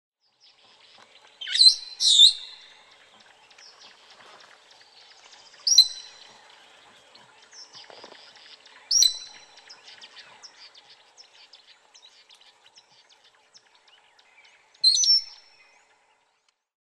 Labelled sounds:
Meyer's Parrot (Poicephalus meyeri)
- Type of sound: call
- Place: Popa Falls, Namibia
- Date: 2016-11-18 6:00